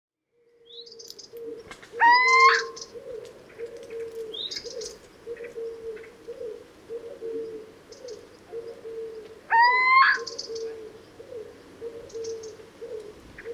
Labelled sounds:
Little Owl (Athene noctua)
- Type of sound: song
- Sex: male
- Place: Juilly, Côte-d'Or, Bourgogne-Franche-Comté, France
- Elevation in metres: 303
- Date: 2018-07-18 09:16